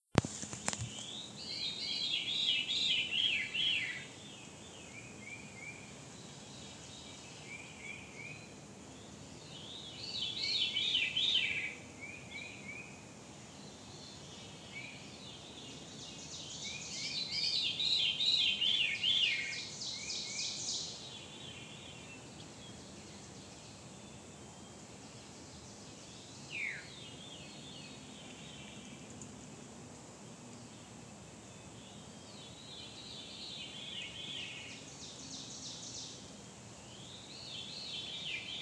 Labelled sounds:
Veery (Catharus fuscescens)
- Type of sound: call, song
- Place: Millbury, Worcester, Massachusetts, United States
- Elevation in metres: 180
- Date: 2013-06-15 04:36
- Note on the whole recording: Presumed to be the same Veery recorded 10 days ago. Sounds as if counter signing is going on between this one and one other some distance apart